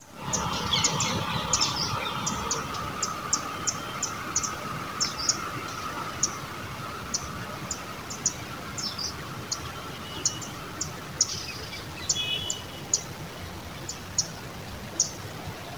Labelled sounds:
Pale-billed Flowerpecker (Dicaeum erythrorhynchos)
- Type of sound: call
- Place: Jabalpur, Jabalpur, Madhya Pradesh, India
- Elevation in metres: 420
- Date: 2020-02-06 07:00